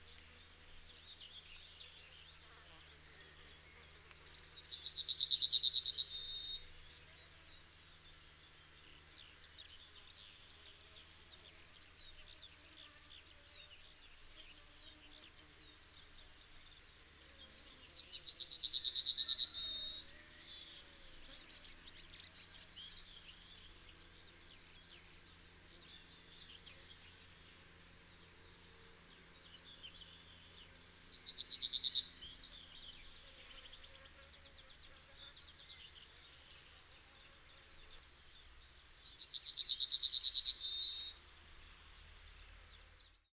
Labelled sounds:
Yellowhammer (Emberiza citrinella)
- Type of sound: song